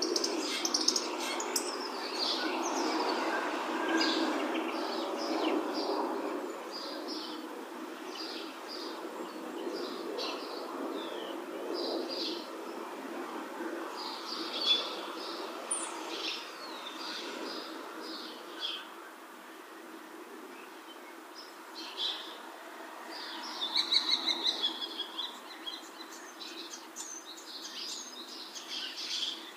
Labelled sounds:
Common Blackbird (Turdus merula)
- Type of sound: call